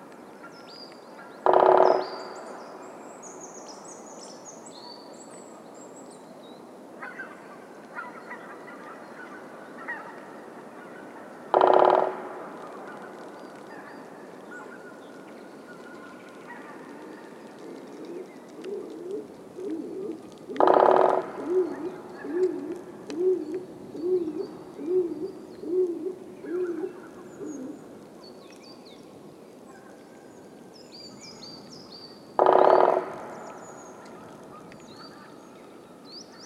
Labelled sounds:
Stock Dove (Columba oenas)